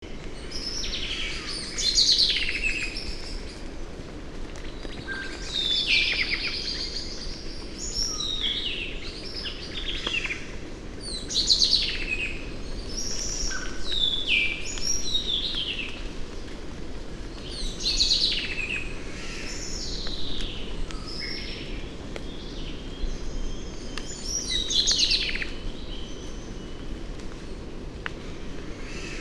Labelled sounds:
Bridled Honeyeater (Bolemoreus frenatus)
- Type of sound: song
- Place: Mt Lewis, Atherton Tableland, Qld, Australia
- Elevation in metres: 1000
- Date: 2011-11-08 08:00